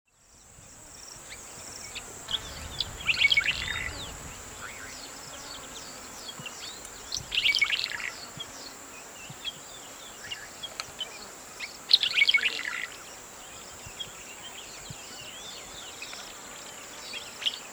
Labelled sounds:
Red-breasted Swallow (Cecropis semirufa)
- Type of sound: song
- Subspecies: gordoni
- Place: Ruma National Park, Kenya
- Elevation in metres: 1300
- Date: 2017-11-26 14:30